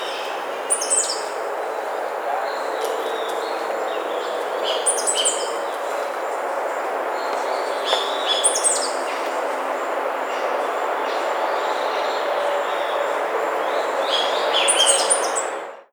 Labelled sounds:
Bicolored Conebill (Conirostrum bicolor)
- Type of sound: song
- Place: Isla Salamanca NNP, Sitionuevo, Magdalena, Colombia
- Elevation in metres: 0
- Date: 2018-11-28 07:30